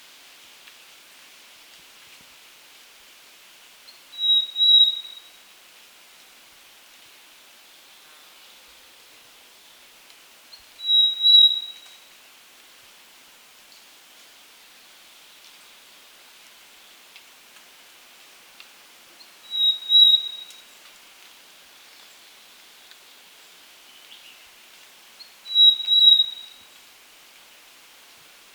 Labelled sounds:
Swynnerton's Robin (Swynnertonia swynnertoni)
- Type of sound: song